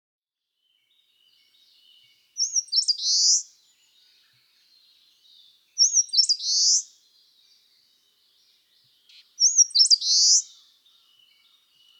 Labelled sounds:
Eastern Crowned Warbler (Phylloscopus coronatus)
- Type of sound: song
- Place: Karuizawa forest, Nagano Prefecture, Japan
- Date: 2015-05-18 6:00